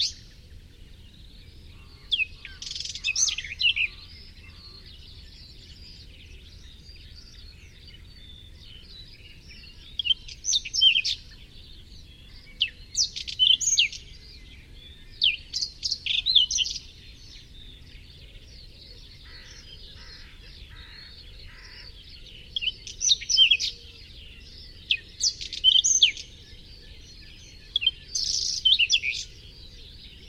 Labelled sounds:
Whinchat (Saxicola rubetra)
- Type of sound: song